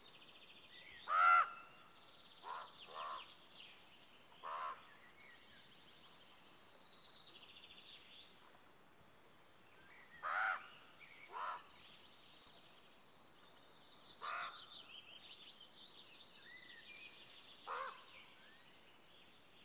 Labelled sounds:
Northern Raven (Corvus corax)
- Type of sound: call
- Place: Västra Ängsö, Västmanlands län, Sweden
- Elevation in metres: 10
- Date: 2016-06-05 04:35
- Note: Calls from an oak in the forest close to the lake. A pair of Raven with a lot of strange calls moved around in the area